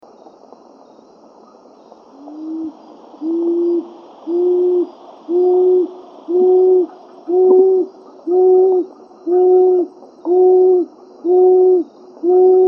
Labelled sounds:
Papuan Frogmouth (Podargus papuensis)
- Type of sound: song
- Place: Biak Island, Indonesia
- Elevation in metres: 30
- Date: 2009-07-21